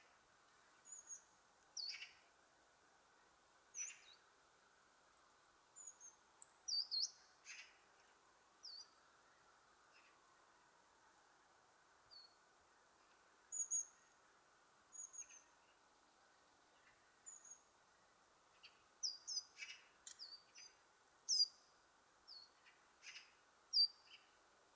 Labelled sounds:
Coal Tit (Periparus ater)
- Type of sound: call
- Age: adult
- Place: Lycabettus Hill, Attica, Decentralized Administration of Attica, Greece
- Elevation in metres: 170
- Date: 2024-01-28 07:48